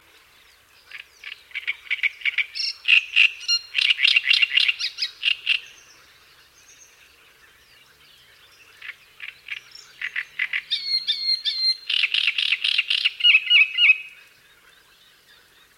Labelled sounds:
Great Reed Warbler (Acrocephalus arundinaceus)
- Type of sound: song
- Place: Warta river, Poland
- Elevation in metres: 15
- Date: 2005-05-26 13:00